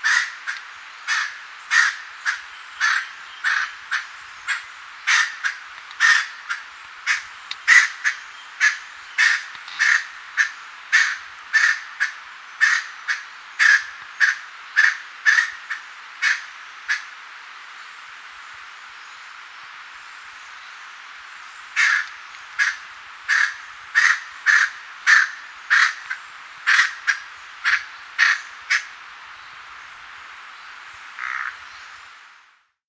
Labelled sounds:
Blue-banded Toucanet (Aulacorhynchus coeruleicinctis)
- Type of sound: song